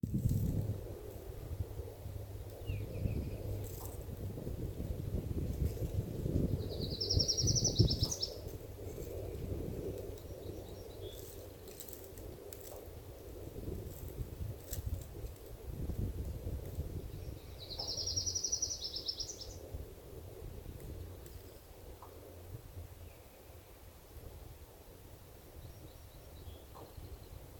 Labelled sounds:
Lucy's Warbler (Leiothlypis luciae)
- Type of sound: song
- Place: South Valley, Bernalillo County, New Mexico, United States
- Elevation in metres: 1500
- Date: 2019-04-04 11:30
- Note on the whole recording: Recording on Samsung Galaxy S9+ as video .mp4, extracted via Audacity to project file, exported as .mp3. The sound file was mildly edited in Audacity: one or two extraneous pops replaced by 0.5 second of adjacent background, and the volume was slightly amplified. This individual and others were also making "chert" calls, but none of those were recorded. Several individuals were singing in the area as they foraged high in the newly-budding cottonwoods, and eventually I managed to see one for an extended time. The songs were roughly evenly spaced out every ~10-11 seconds, lasting about 1.5 seconds. There was not much variability in the songs from one vocalization to another. In reviewing the sonogram, it appears to be similar to Stephenson and Whittle Type A1: a fairly level trill (of about 13 notes) followed by a slight pitch change lower (but with some up-slurs) for 3-4 notes. My impression as I recorded it was of a slight rise during during the trill, but the sonogram shows only a small inflection upwards